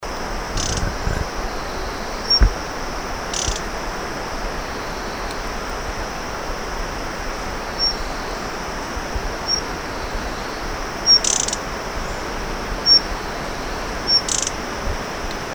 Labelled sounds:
Pygmy Flycatcher (Ficedula hodgsoni)
- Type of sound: song
- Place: Monka, Mongar, Bhutan
- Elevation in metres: 2000
- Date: 2020-05-07 08:00